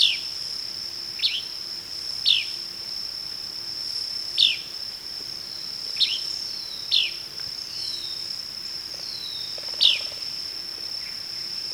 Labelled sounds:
Pacific Elaenia (Myiopagis subplacens)
- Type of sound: dawn song